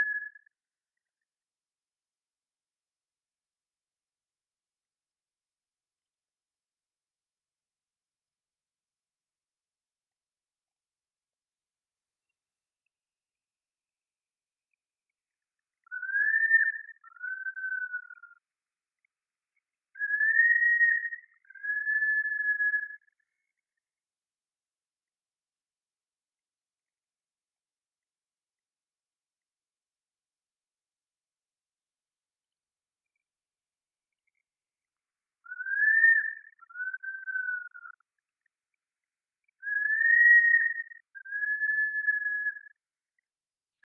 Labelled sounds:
Eastern Striolated Puffbird (Nystalus striolatus)
- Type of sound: song